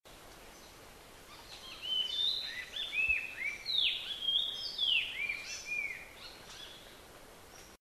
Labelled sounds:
Mottled Berryhunter (Rhagologus leucostigma)
- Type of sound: song
- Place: 'Ambua Lodge', Southern Highlands, Papua New Guinea
- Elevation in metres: 2200